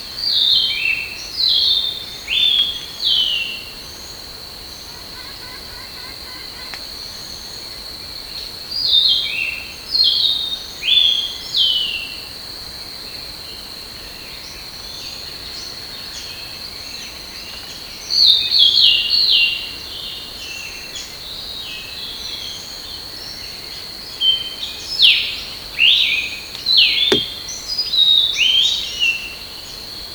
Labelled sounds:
Spot-throat (Modulatrix stictigula)
- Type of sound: song
- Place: Nyumbanitu, Udzungwa Mts, Iringa Region, Tanzania
- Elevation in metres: 1720
- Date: 1992-03-23 06:53
- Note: Another individual is heard in the background which its seems to be listing carefully to – ‘therefore’ (?) the song is spaced out so it sings ca every 6. sec